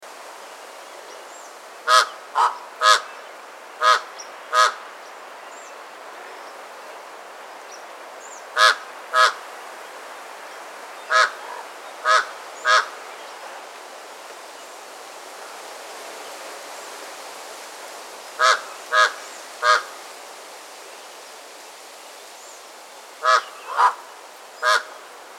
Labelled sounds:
Pied Crow (Corvus albus)
- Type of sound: call
- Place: Camp-ranger post near border, Nyika NP, Zambia
- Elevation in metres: 2200
- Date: 2015-12-02 06:40
- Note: Same as XC364747